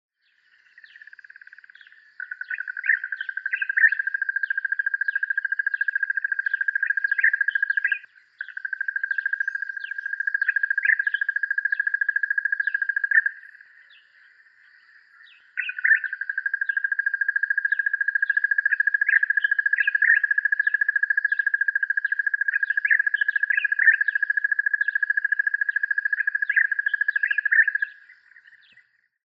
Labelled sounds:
Crested Barbet (Trachyphonus vaillantii)
- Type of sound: song
- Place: Mopani area, Kruger National Park, Limpopo, South Africa
- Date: 2013-02-09 09:00